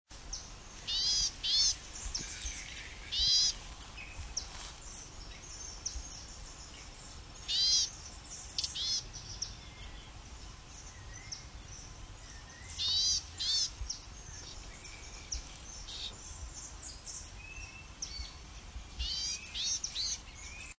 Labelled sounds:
Masked Gnatcatcher (Polioptila dumicola)
- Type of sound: call
- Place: Estancia La Candelaria, Lobos, Buenos Aires, Argentina
- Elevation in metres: 30
- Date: 1979-02-03 08:30